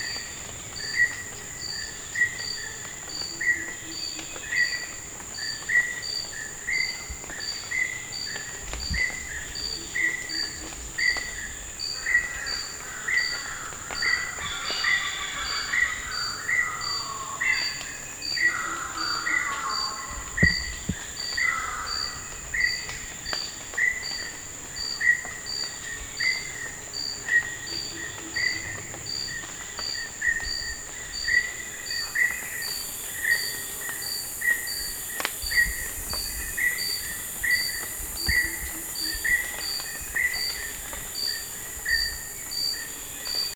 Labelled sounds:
Blue-eared Barbet (Psilopogon duvaucelii)
- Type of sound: call